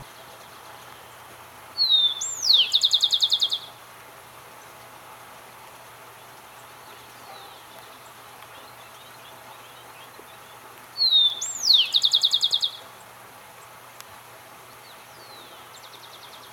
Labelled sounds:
Rufous-collared Sparrow (Zonotrichia capensis)
- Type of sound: song
- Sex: male
- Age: adult
- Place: Hosteria Papallacta Termales, Quijos, Napo, Ecuador
- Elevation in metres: 3300
- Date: 2021-12-13 11:00
- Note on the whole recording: About 10m away on edge of elfin forest